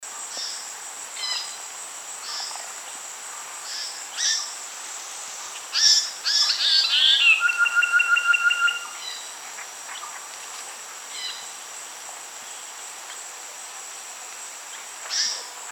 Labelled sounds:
Blue-mantled Crested Flycatcher (Trochocercus cyanomelas)
- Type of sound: song
- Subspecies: bivittatus
- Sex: male
- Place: Arabuko-Sokoke Forest, Kenya
- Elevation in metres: 60
- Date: 2018-12-03 08:35